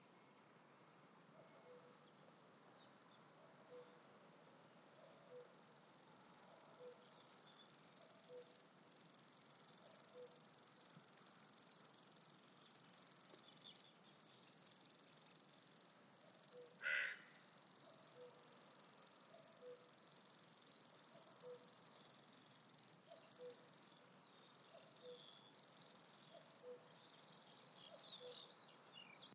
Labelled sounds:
Common Grasshopper Warbler (Locustella naevia)
- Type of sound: song
- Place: Oder-Spree (near Storkow (Mark)), Brandenburg, Germany
- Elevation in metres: 40
- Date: 2021-05-10 03:58